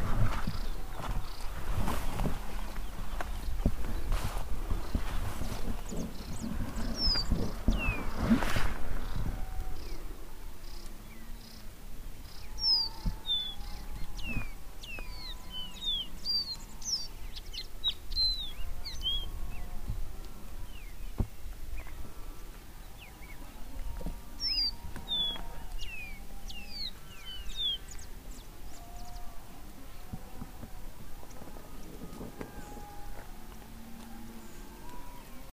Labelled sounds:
Tawny-bellied Seedeater (Sporophila hypoxantha)
- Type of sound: song